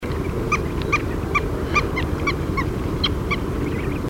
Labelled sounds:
Black-tailed Godwit (Limosa limosa)
- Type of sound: call
- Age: juvenile
- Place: Jamnagar, Gujarat, India
- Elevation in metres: 0
- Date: 2013-02-13 07:30